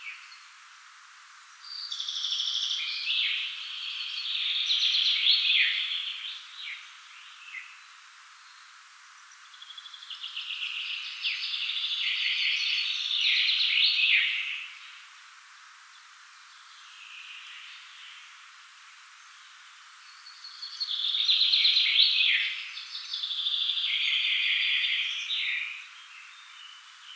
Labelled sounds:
Common Chaffinch (Fringilla coelebs)
- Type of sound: song